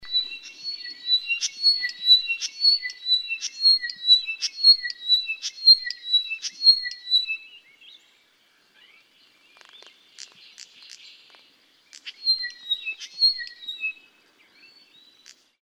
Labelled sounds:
Black-lored Cisticola (Cisticola nigriloris)
- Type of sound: call, song
- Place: Plains around Chelinda, Nyika NP, Malawi
- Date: 2017-12-10 16:00